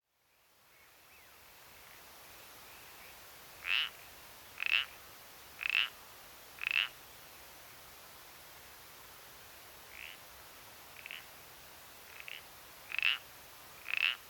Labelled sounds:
Iberian parsley frog (Pelodytes ibericus)
- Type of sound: advertisement call
- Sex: male
- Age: adult
- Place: El Condado (near El Rocío), Huelva, Andalucía, Spain
- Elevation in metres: 0
- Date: 2018-12-03
- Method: in the hand
- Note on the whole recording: grabación colectada antes de amanecer. Hábitat de marisma somera con vegetación de almajo y algún taray en los alrededores